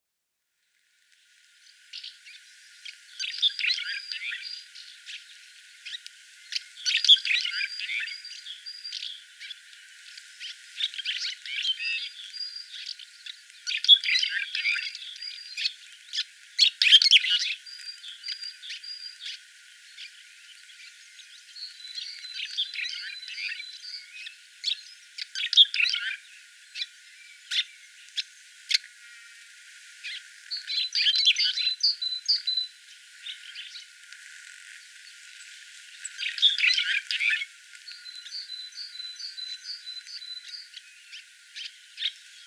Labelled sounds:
Red-rumped Swallow (Cecropis daurica)
- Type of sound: song
- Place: Monfragüe, Extremadura, Spain
- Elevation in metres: 280
- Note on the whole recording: from:"Extremadura", 2011, Rombout de Wijs